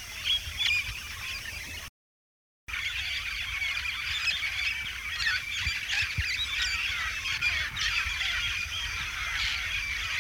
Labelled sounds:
Red-lored Amazon (Amazona autumnalis)
- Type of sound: call